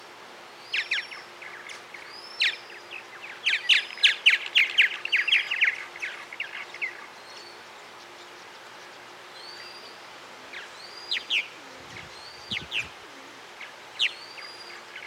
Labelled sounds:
Purple Martin (Progne subis)
- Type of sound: call
- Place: Port Townsend, Jefferson County, Washington, United States
- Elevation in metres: 0
- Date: 2021-05-13 08:00